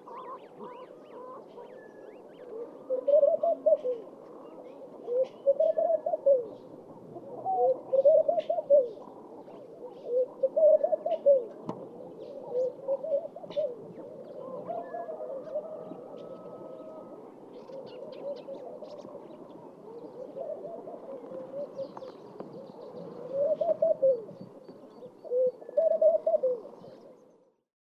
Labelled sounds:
Laughing Dove (Spilopelia senegalensis)
- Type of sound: song